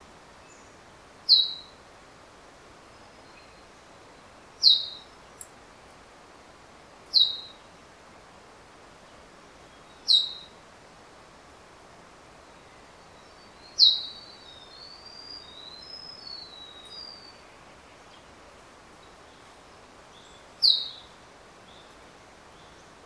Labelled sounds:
Bornean Whistler (Pachycephala hypoxantha)
- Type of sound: call
- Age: adult
- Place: Liwagu River trail, Mount Kinabalu, Sabah, Borneo, Malaysia
- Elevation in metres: 1700
- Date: 2020-03-13 06:49